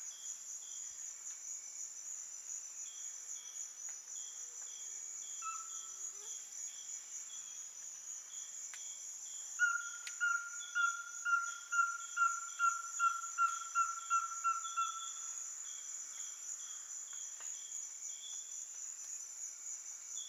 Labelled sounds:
Rusty-belted Tapaculo (Liosceles thoracicus)
- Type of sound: song